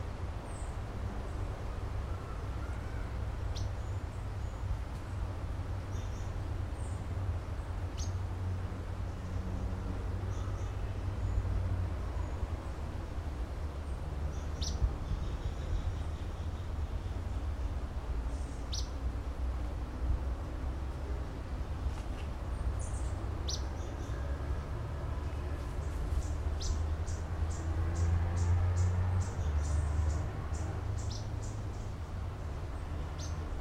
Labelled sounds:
Acadian Flycatcher (Empidonax virescens)
- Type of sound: call
- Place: Jardin Botanico, Quito, Ecuador
- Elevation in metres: 2800
- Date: 2014-11-22 07:30
- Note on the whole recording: Recorded with S. Woods (TB) and Ch. Vogt (AB)